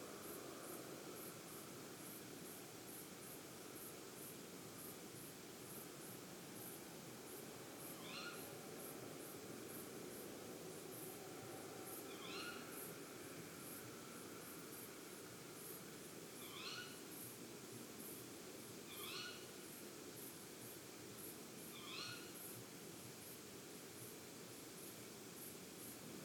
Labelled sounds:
Tawny Owl (Strix aluco)
- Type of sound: call